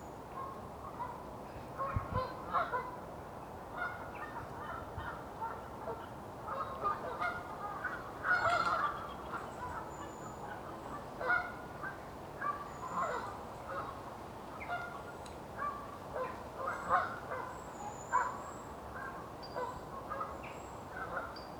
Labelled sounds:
Canada Goose (Branta canadensis)
- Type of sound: call